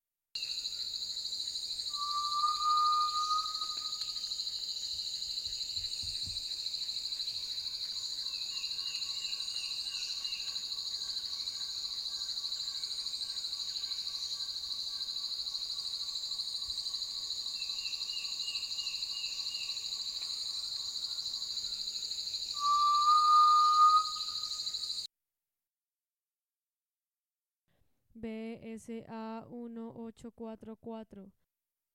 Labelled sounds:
Cinereous Tinamou (Crypturellus cinereus)
- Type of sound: song
- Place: PNN Chiribiquete, Solano, Caquetá, Colombia
- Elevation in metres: 350
- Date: 2000-01-01